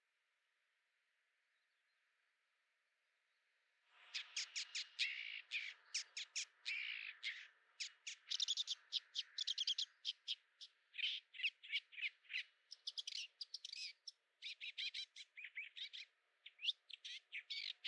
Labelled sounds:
Woodchat Shrike (Lanius senator)
- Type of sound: song